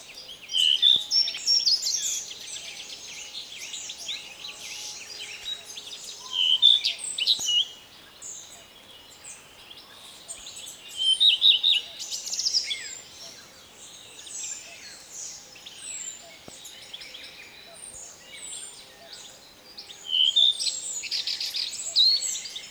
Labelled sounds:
Common Redstart (Phoenicurus phoenicurus)
- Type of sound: song
- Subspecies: phoenicurus
- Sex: male
- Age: adult
- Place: Tiszacsege, Balmazújváros District, Hajdú-Bihar, Hungary
- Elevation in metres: 90
- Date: 2012-05-10 06:00
- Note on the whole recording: Not modified. In the gardens of weekend cottages along the river Tisza